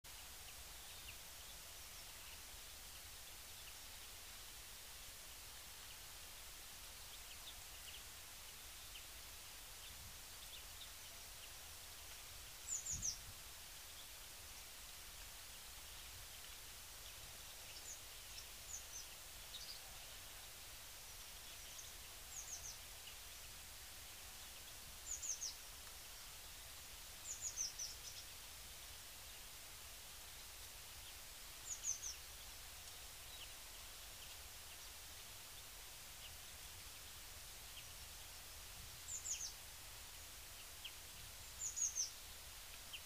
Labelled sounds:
Eurasian Blue Tit (Cyanistes caeruleus)
- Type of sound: call, song
- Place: arroyo algarbe, hinojos, huelva, andalucía, Spain
- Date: 2016-01-14